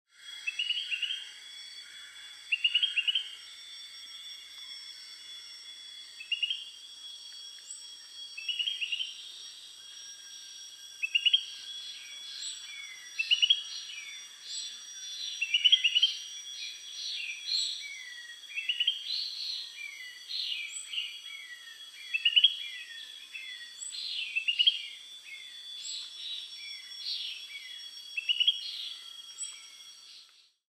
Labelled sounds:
Spectacled Bulbul (Ixodia erythropthalmos)